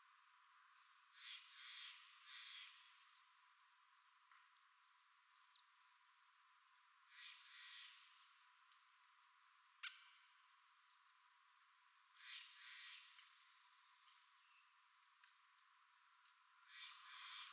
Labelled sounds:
Cooper's Hawk (Accipiter cooperii)